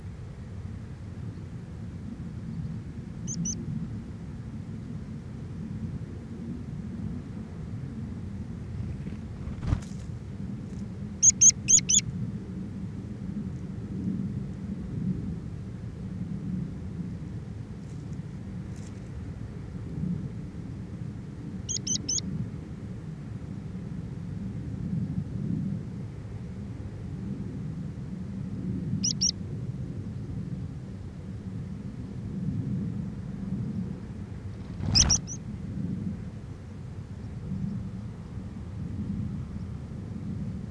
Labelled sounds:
Meadow Pipit (Anthus pratensis)
- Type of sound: flight call
- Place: Tory Island, County Donegal, County Donegal, Ireland
- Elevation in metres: 10
- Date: 2021-09-09 07:00